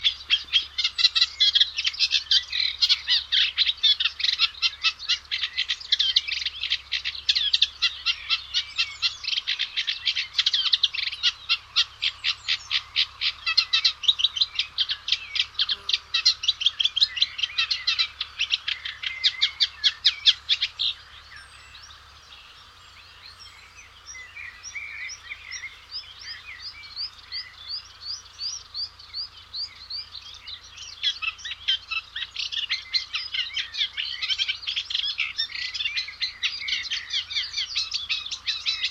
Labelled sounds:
Eurasian Reed Warbler (Acrocephalus scirpaceus)
- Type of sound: song
- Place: Vendeuvre-du-Poitou, Vienne, Nouvelle-Aquitaine, France
- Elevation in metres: 80
- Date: 2018-05-21 10:00
- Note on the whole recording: Reed bed close to a river. Different bird from XC437805 (but close to each other)